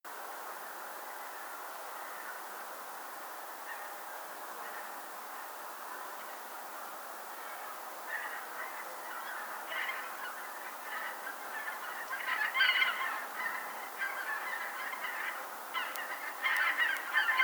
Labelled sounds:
Greater White-fronted Goose (Anser albifrons)
- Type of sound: flight call, nocturnal flight call
- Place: Ida Gerhard, Netherlands
- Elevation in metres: 10
- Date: 2020-10-19 21:15